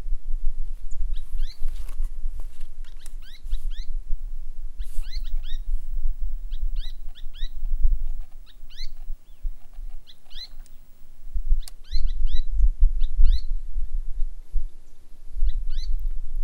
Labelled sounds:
Azara's Spinetail (Synallaxis azarae)
- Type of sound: call